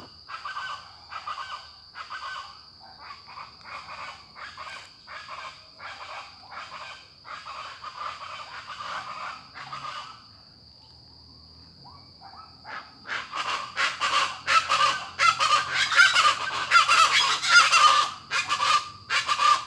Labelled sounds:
Plain Chachalaca (Ortalis vetula)